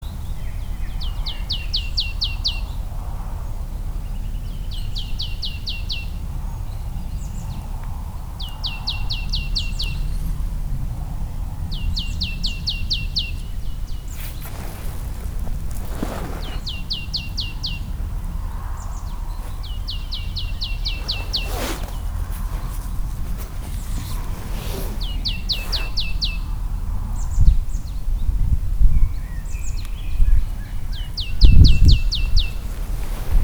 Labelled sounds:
Marsh Tit (Poecile palustris)
- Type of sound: song
- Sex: male
- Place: Yasnoye, gorod Artem, Primorskiy kray, Russian Federation
- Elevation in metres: 20
- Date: 2015-04-21 09:00